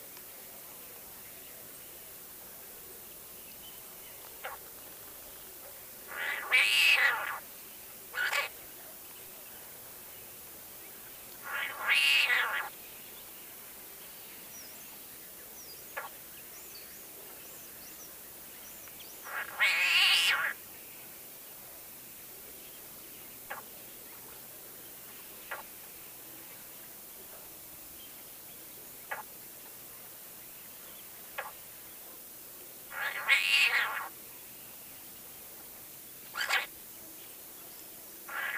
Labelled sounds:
Tricolored Blackbird (Agelaius tricolor)
- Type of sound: song